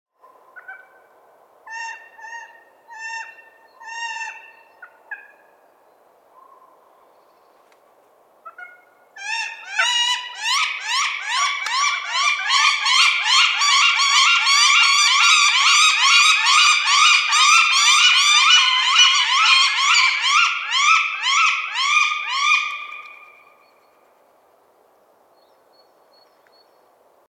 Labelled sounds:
Northern Goshawk (Accipiter gentilis)
- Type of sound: call, duet, song
- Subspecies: gentilis
- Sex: female, male
- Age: adult
- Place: Gmina Kampinos (near Kampinos), warszawski zachodni, mazowieckie, Poland
- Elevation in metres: 90
- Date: 2021-03-04 7:00